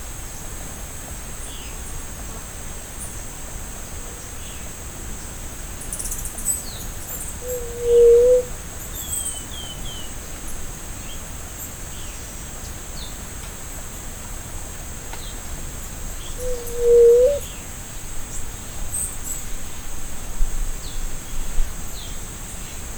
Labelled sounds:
White-tipped Dove (Leptotila verreauxi)
- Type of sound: song